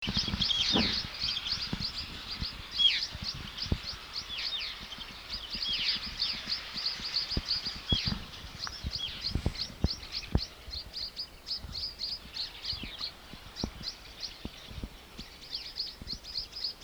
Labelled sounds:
South African Cliff Swallow (Petrochelidon spilodera)
- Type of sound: call
- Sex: male, uncertain
- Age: adult
- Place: Kalkbult stream, Jagersfontein rd, Bloemfontein s, Free State, South Africa
- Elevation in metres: 1300
- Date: 2021-08-21 09:00
- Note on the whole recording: Cliff swallow colony, migrants back at colony under bridge